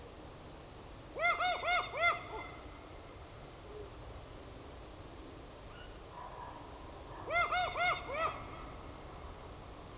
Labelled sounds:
Eurasian Eagle-Owl (Bubo bubo)
- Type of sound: alarm call
- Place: Tjele, Viborg Municipality, Central Denmark Region, Denmark
- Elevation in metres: 10
- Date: 2022-02-26 22:00